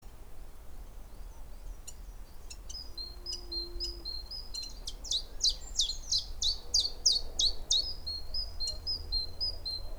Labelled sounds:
Common Chiffchaff (Phylloscopus collybita)
- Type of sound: song
- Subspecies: menzbieri
- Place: Cəngəmiran, Lerik, Ardabil Province, Azerbaijan
- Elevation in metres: 1100
- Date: 2019-04-03 10:00